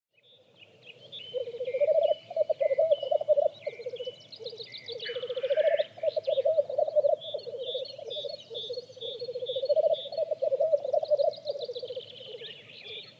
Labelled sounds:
Black Grouse (Lyrurus tetrix)
- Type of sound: song
- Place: Skyttorp-Knypplan, Sweden
- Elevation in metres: 50
- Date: 2012-05-06 05:10
- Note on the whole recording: Part 1 of 2; same birds on XC108008 and XC108009. Several lekking birds, one bird much closer than the others